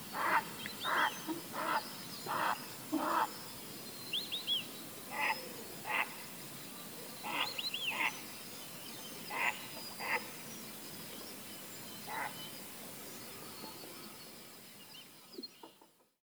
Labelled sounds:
Grey Heron (Ardea cinerea)